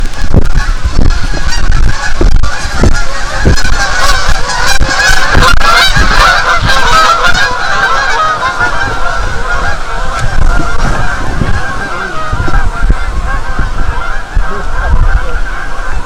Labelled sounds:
Canada Goose (Branta canadensis)
- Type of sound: flight call
- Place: Great Britain, Hertfordshire, England, United Kingdom
- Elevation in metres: 110
- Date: 2020-11-13 16:30